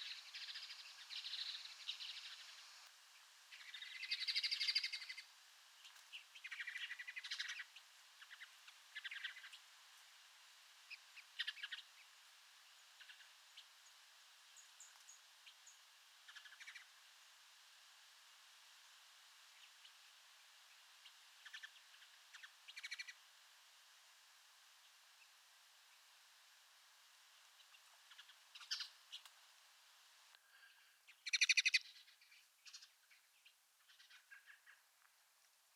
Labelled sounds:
Western Bluebird (Sialia mexicana)
- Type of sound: call